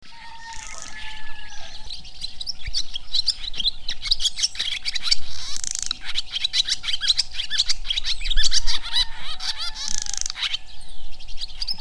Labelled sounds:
Barn Swallow (Hirundo rustica)
- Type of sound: call, song
- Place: Supinkulma, Iitti, Finland
- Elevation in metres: 120
- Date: 1985-07-07